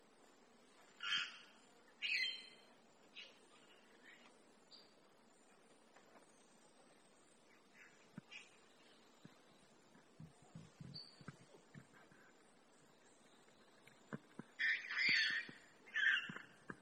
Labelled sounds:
Three-wattled Bellbird (Procnias tricarunculatus)
- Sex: male
- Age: juvenile
- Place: Yard, Boca del Drago, Isla Colon, Bocas del Toro, Panama
- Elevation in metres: 10
- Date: 2020-09-17 09:30
- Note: Secondary forest on our property. Bird lekking in fruiting 'hobo' tree (yellow fruit size of large grape). Juvenile bird; similar to markings of female with much streaking. Bird didn't show any wattles in photos. I assume it is a male learning vocalizations since my knowledge is that females don't vocalize. Strange squeaking with few sounds approximating adult male vocalization but seemed to be spaced at somewhat similar intervals of adult calls